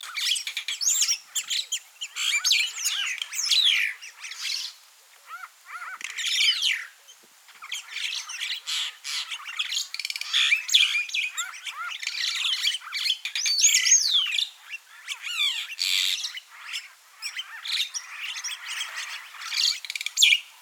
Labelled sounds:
Wattled Starling (Creatophora cinerea)
- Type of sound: call, roosting calls
- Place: Keekorok stream, Mara, Narok County, Kenya
- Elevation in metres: 1600
- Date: 2022-10-03 18:00